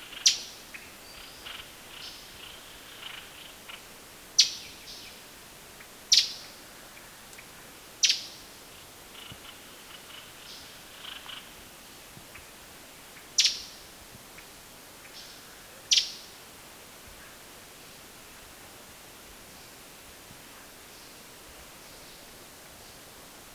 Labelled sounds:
Evergreen Forest Warbler (Bradypterus lopezi)
- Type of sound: call